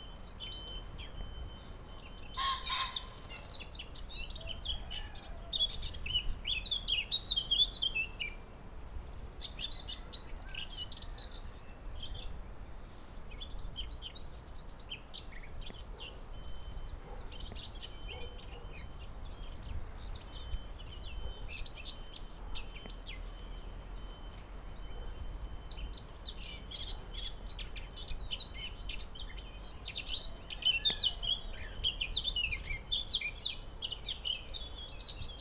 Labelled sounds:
Eurasian Blackcap (Sylvia atricapilla)
- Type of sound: song